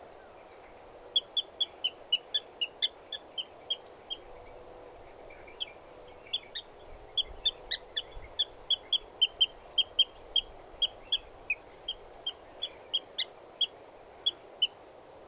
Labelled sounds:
Water Rail (Rallus aquaticus)
- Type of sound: call